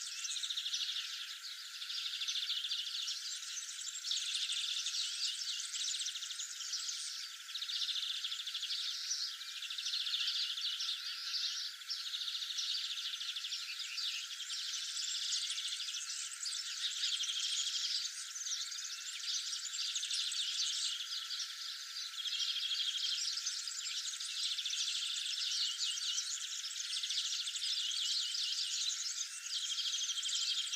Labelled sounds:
European Serin (Serinus serinus)
- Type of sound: song